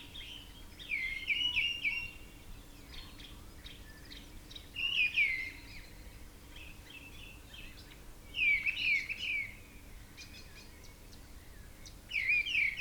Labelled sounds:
Mistle Thrush (Turdus viscivorus)
- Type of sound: song